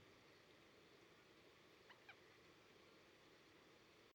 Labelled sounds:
Common Moorhen (Gallinula chloropus)
- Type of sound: nocturnal flight call
- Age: adult
- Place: Baix Camp (near Riudecols), Tarragona, Catalunya, Spain
- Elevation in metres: 320
- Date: 2020-04-04 22:30